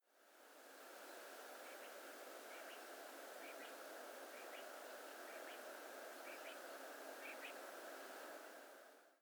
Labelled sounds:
Common Quail (Coturnix coturnix)
- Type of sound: flight call, nocturnal flight call
- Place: Tychy Hetmańska (near Tychy), Tychy, śląskie, Poland
- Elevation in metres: 260
- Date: 2020-05-16 03:27
- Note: Nocturnal recording in the city, high pass filter 1500 Hz 6 dB, ZOOM H1n